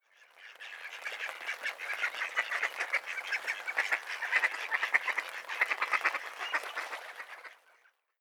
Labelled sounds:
Mallard (Anas platyrhynchos)
- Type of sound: call
- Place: Baldeneysee, Essen-Bredeney, Nordrhein-Westfalen, Germany
- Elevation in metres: 50
- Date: 2015-12-25 12:47